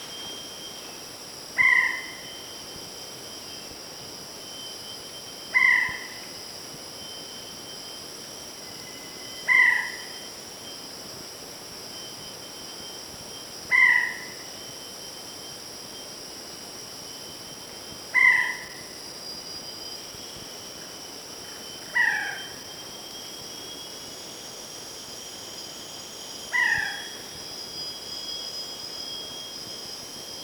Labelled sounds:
Malayan Banded Pitta (Hydrornis irena)
- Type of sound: call
- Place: Pasoh Forest Reserve, Negeri Sembilan, Malaysia
- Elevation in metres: 90
- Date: 1984-08-07 11:20